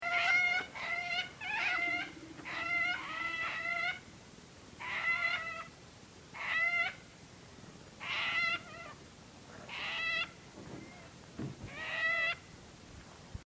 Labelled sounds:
Western Corella (Cacatua pastinator)
- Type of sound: call
- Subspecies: pastinator
- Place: Paynes Find, Western Australia, Australia
- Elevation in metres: 400
- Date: 2013-11-09 16:05